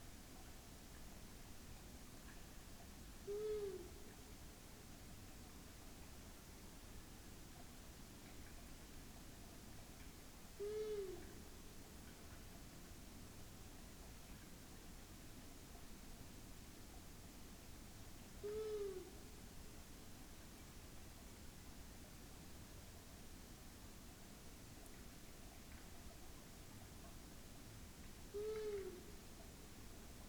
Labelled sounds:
Long-eared Owl (Asio otus)